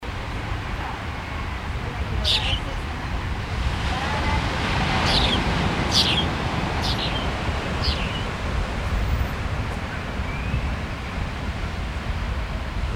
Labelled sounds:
Small Ground Finch (Geospiza fuliginosa)
- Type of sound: call, song
- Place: Galápagos: San Cristobal: Puerto Chino, Ecuador
- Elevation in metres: 10
- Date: 2022-03-10 13:01